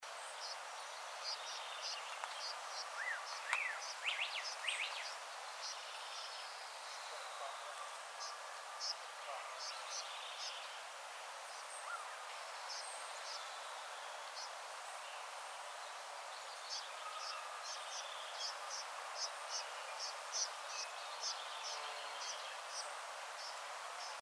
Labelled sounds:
Pale-footed Swallow (Orochelidon flavipes)
- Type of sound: call
- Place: 'Siberia' NE of Empalme, Santa Cruz dept., Bolivia
- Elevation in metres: 2600
- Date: 2009-09-18 09:30
- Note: Natural calls from several birds flying low over humid cloudforest